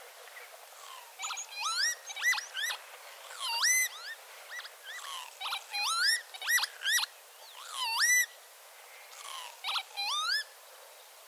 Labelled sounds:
Northern Lapwing (Vanellus vanellus)
- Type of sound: flight call
- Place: Highland, Scotland, United Kingdom
- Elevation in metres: 120
- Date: 2016-05-08 06:00